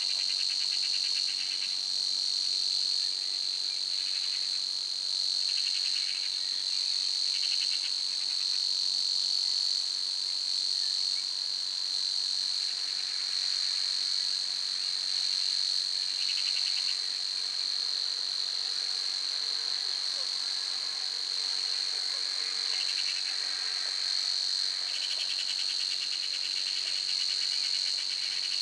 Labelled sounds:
Savi's Warbler (Locustella luscinioides)